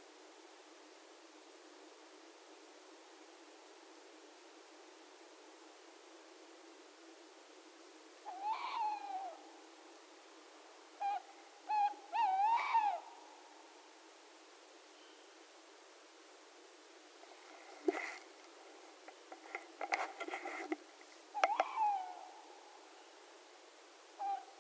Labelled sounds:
Tawny Owl (Strix aluco)
- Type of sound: song